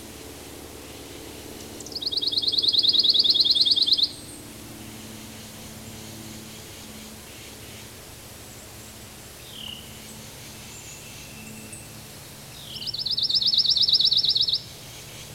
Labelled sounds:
Pine Warbler (Setophaga pinus)
- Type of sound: song